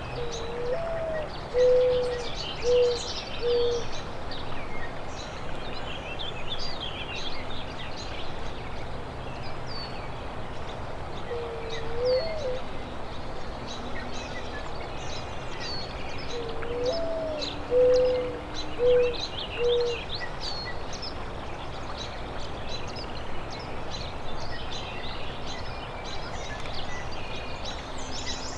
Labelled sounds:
Mourning Dove (Zenaida macroura)
- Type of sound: song